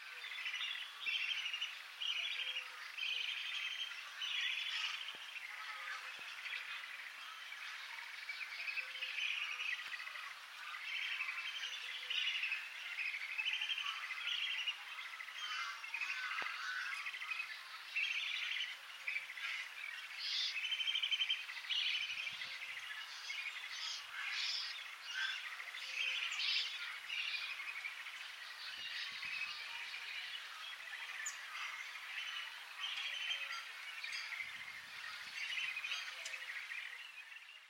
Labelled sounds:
African Darter (Anhinga rufa)
- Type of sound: begging call
- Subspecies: rufa
- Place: Parc forestier de Hann, Dakar, Senegal
- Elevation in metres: 10
- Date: 2016-05-07 11:00
- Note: Calls from several juveniles at nest, begging with adults. Mixed colony with Great Egrets